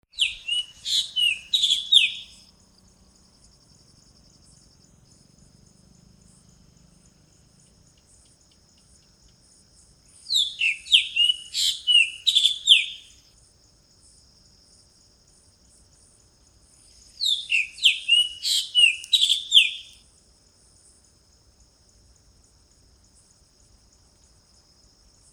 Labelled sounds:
Black Drongo (Dicrurus macrocercus)
- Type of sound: call
- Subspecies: macrocercus
- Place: Kalapet, Villupuram, Tamil Nadu, India
- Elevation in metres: 30
- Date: 2014-07-27 03:30
- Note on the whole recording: This call was recorded at 3.30 AM. Bird was seen clearly